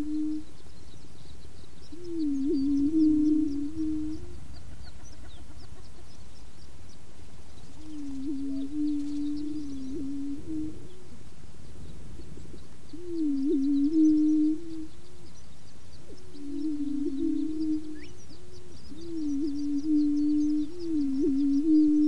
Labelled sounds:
Greater Prairie Chicken (Tympanuchus cupido)